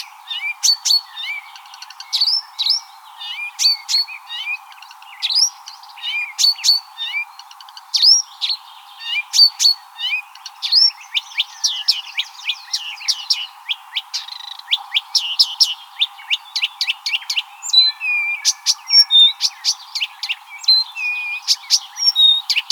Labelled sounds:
Blyth's Reed Warbler (Acrocephalus dumetorum)
- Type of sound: song